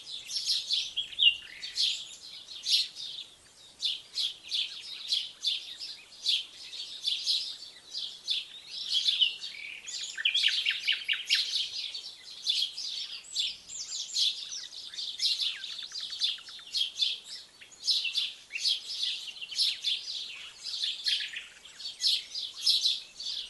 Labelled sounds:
House Sparrow (Passer domesticus)